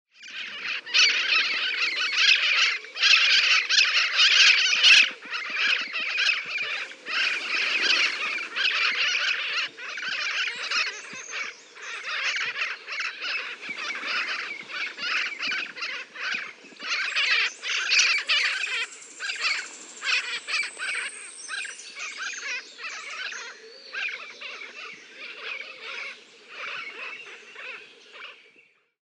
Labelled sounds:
Mitred Parakeet (Psittacara mitratus)
- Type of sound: call